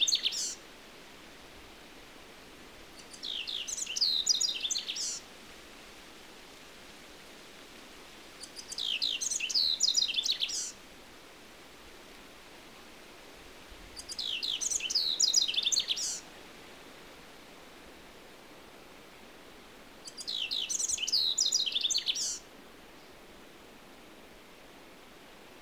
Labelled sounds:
House Wren (Troglodytes aedon)
- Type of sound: song